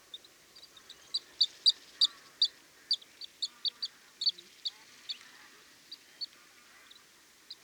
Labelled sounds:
Little Stint (Calidris minuta)
- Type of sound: flight call
- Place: Zavkhan, Uvs, Mongolia
- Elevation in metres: 1100
- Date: 2022-09-06 07:30